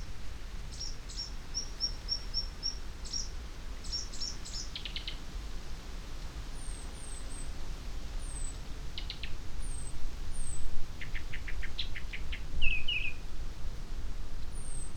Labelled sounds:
Eurasian Blackcap (Sylvia atricapilla)